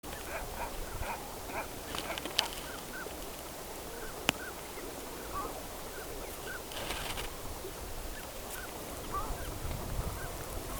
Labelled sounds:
Northern Pintail (Anas acuta)
- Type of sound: flight call
- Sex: female, male
- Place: Khasanskiy rayon, Primorskiy kray, Russian Federation
- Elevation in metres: 130
- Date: 2015-05-07 07:30